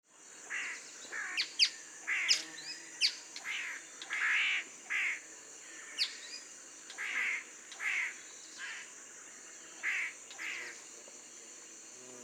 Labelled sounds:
Red-billed Helmetshrike (Prionops caniceps)
- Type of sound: call
- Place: Ankasa NR, Ghana
- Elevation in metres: 100
- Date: 2017-11-08 08:43